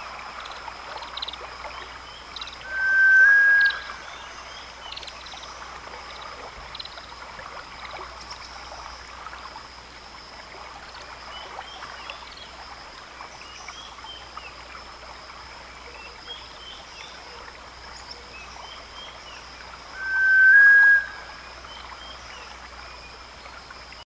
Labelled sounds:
Sunbittern (Eurypyga helias)
- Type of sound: song